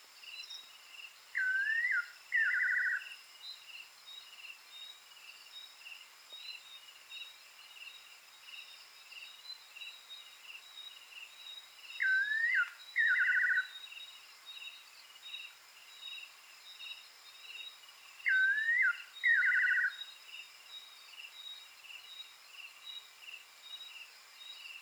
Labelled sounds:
Black-shouldered Nightjar (Caprimulgus nigriscapularis)
- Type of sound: song